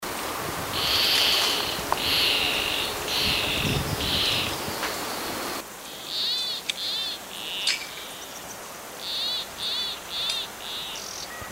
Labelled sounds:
White-tipped Plantcutter (Phytotoma rutila)
- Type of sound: song
- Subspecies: angustirostris
- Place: Azul Pampa, Jujuy, Argentina
- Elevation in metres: 3100
- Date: 2009-03-10
- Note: Two cuts pasted together, in open farm habitat